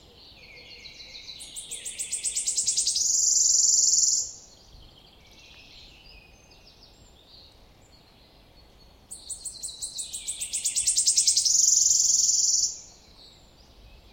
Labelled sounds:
Wood Warbler (Phylloscopus sibilatrix)
- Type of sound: song